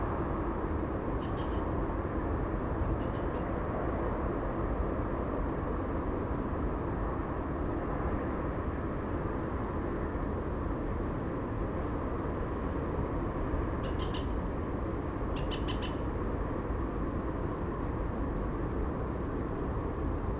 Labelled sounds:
Common Moorhen (Gallinula chloropus)
- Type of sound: nocturnal flight call
- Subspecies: chloropus
- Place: Great Britain (near Shirley), West Midlands, England, United Kingdom
- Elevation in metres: 130
- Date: 2020-03-15 21:30
- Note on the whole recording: Unmodified recording taken during a nocmig sound recording session overnight 15/16 March in a suburban garden location